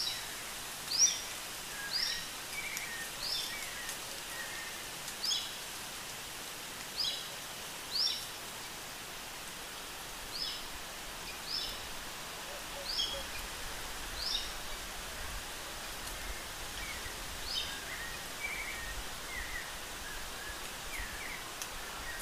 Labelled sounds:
Black-and-white Hawk-Eagle (Spizaetus melanoleucus)
- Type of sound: begging call